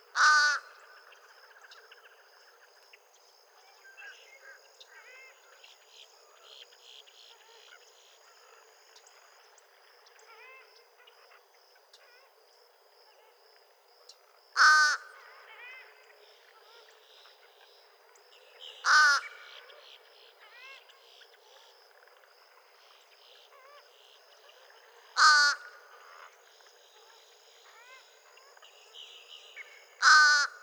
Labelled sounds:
Fish Crow (Corvus ossifragus)
- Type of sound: call